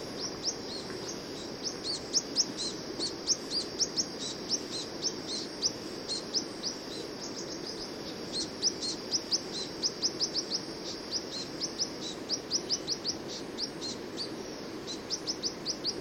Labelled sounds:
Northern Tufted Flycatcher (Mitrephanes phaeocercus)
- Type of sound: song